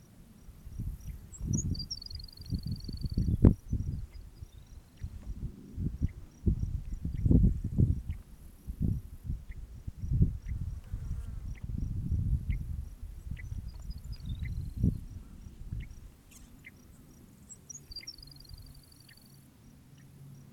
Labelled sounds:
Baird's Sparrow (Centronyx bairdii)
- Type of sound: song